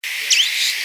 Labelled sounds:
Pallas's Leaf Warbler (Phylloscopus proregulus)
- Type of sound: call
- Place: Foping Nature Reserve, Qinling Mountains, Shaanxi, China
- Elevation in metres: 1600
- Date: 2009-04-12